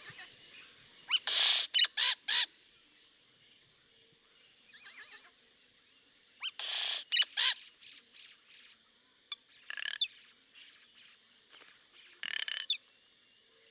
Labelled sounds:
Yellow-rumped Cacique (Cacicus cela)